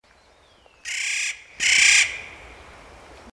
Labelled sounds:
Spotted Nutcracker (Nucifraga caryocatactes)
- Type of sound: song
- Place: China Foping Nature Reserve, Qinling Mountains, Shaanxi, China
- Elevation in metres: 1800
- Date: 2009-04-12